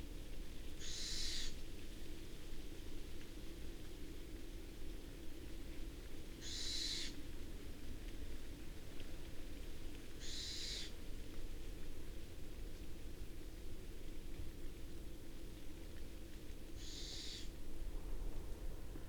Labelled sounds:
Little Owl (Athene noctua)
- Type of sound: call